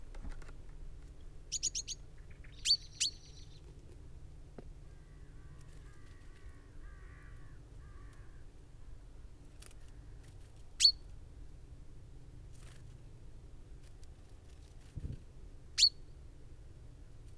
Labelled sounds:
Common Chaffinch (Fringilla coelebs)
- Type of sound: call
- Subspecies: coelebs
- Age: adult
- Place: Ryedale Disrict, (near Helperthorpe), North Yorkshire, England, United Kingdom
- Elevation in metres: 80
- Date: 2021-01-23 09:35